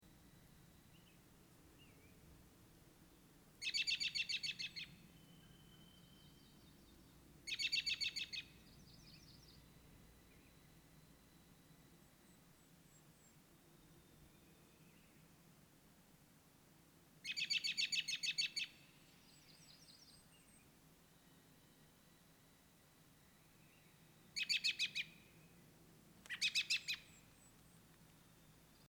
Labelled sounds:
American Robin (Turdus migratorius)
- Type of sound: call
- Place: Beluga, Kenai Peninsula Borough, Alaska, United States
- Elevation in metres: 40
- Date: 2015-05-01 09:00